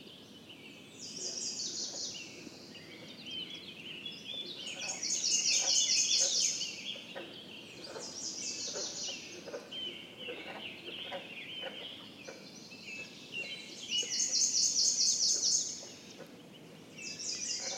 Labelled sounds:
Prothonotary Warbler (Protonotaria citrea)
- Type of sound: song